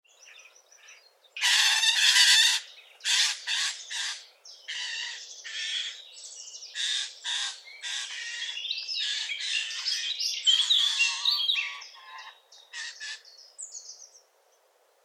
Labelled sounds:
Eurasian Jay (Garrulus glandarius)
- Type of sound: alarm call, call
- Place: Grote Bos, Meijendel, Wassenaar, ZH, Netherlands
- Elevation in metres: 4
- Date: 2014-07-04 06:15